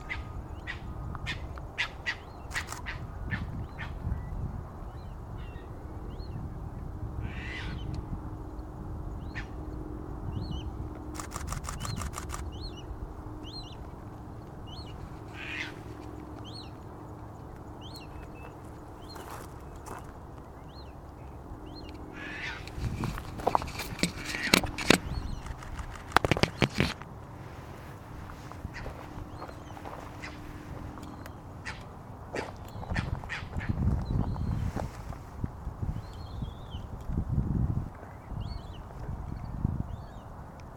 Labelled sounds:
Caspian Tern (Hydroprogne caspia)
- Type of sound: flight call
- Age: adult, juvenile
- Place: Timnath Reservoir, Larimer County, Colorado, United States
- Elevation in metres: 1500
- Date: 2016-08-27 07:30
- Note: Low pitch calls are from the adult (presumably male because of large size), and the high pitch calls are from the juvenile (presumably female because of small size). Some human voices were spliced out of this recording. The birds are presumably post-breeding dispersers, as they are not known to breed locally. They were calling as they flew about 30 feet above the ground near the lake shore